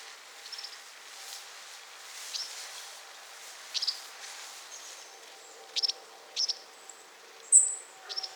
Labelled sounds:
European Serin (Serinus serinus)
- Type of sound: flight call
- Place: Herblay, Val-d'Oise, Île-de-France, France
- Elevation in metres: 20
- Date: 2019-11-17 09:00